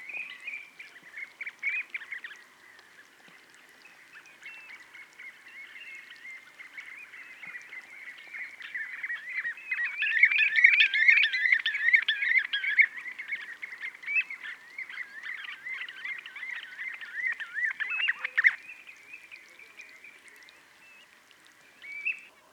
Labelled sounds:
Common Ringed Plover (Charadrius hiaticula)